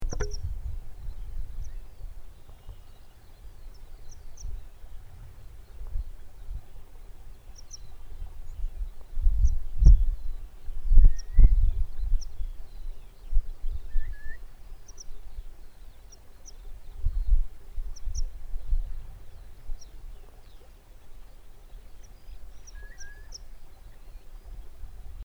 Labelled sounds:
Meadow Pipit (Anthus pratensis)
- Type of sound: call
- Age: adult
- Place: Mill (near Quendale), Shetland Islands, Scotland, United Kingdom
- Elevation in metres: 30
- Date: 2020-05-21 14:30
- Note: Calls from bird on fence post; Curlew in background